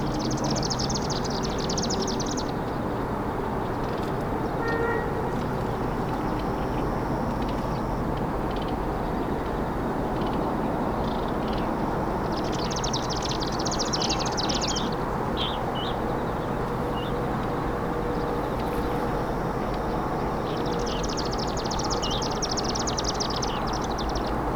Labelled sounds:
Marsh Grassbird (Helopsaltes pryeri)
- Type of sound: song